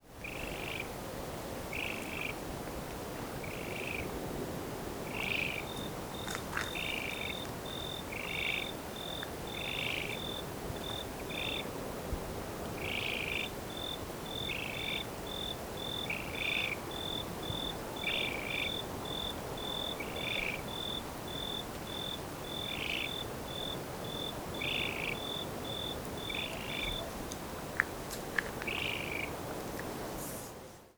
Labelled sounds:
Eurasian Spoonbill (Platalea leucorodia)
- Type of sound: begging call
- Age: juvenile
- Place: Luz de Tavira, Tavira, Faro District, Portugal
- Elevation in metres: 0
- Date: 2023-06-26 21:23